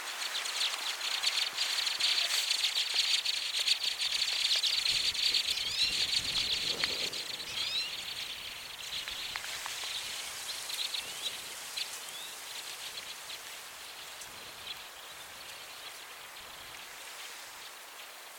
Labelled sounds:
Two-barred Crossbill (Loxia leucoptera)
- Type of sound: call, flight call
- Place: Sax-Zim Bog, St. Louis Co., Minnesota, United States
- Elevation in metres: 400
- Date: 2017-01-28 10:00
- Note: Calls from a flock feeding in a spruce bog as they liftoff to fly away. Low frequency filter for wind